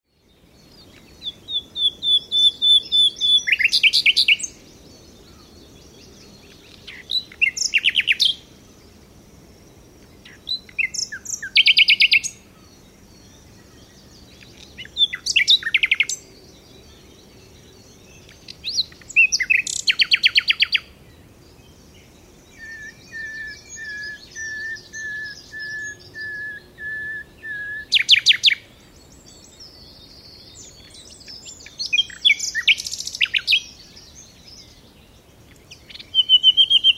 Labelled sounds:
Common Nightingale (Luscinia megarhynchos)
- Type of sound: song
- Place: k1b, Meijendel, Wassenaar, ZH, Netherlands
- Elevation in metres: 5
- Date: 2011-04-20 07:30
- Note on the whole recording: Part of very long song. In top of smal Oak tree